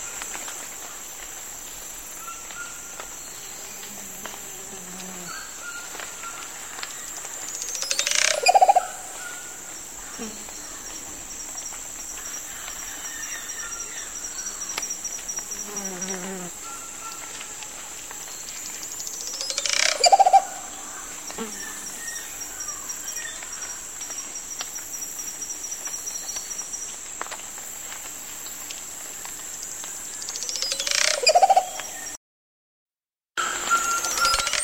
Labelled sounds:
Olive Oropendola (Psarocolius bifasciatus)
- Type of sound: song